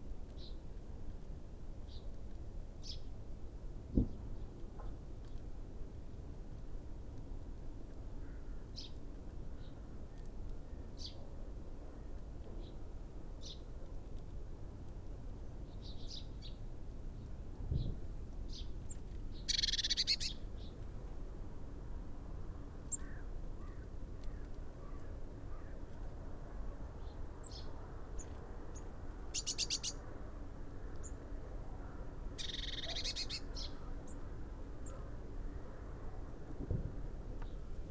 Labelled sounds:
Eurasian Blue Tit (Cyanistes caeruleus)
- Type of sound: call